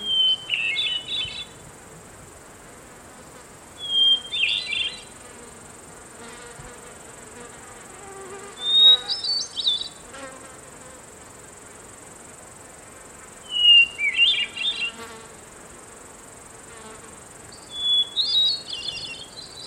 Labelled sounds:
Hermit Thrush (Catharus guttatus)
- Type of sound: song